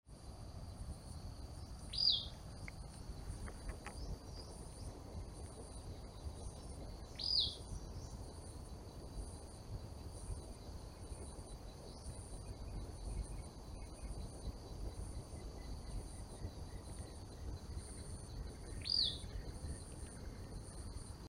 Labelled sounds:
Dark-necked Tailorbird (Orthotomus atrogularis)
- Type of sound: call
- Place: Khao Yai National Park, Nakhon Ratchasima, Thailand
- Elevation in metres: 750
- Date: 2018-07-15 11:13